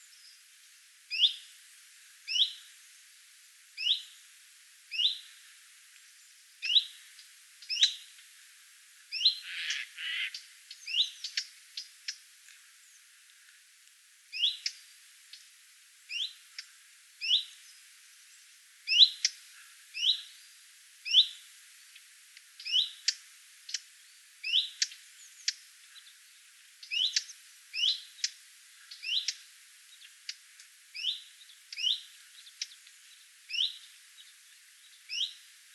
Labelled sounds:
Common Chiffchaff (Phylloscopus collybita)
- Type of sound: call